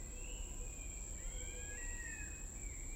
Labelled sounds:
Grey-headed Kite (Leptodon cayanensis)
- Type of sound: call
- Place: Ancón (near Panama City), Panamá, Panamá, Panama
- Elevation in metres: 30
- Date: 2021-04-05 08:00